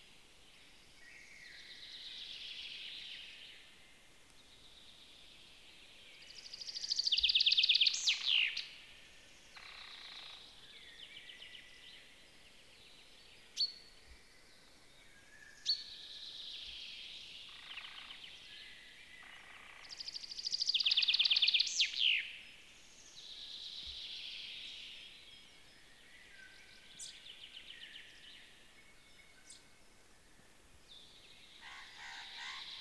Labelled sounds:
Spotted Nutcracker (Nucifraga caryocatactes)